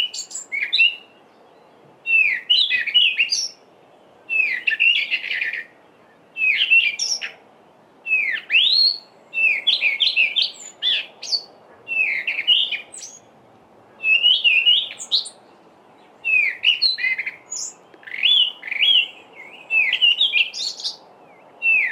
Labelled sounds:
Cape Robin-Chat (Cossypha caffra)
- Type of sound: dawn song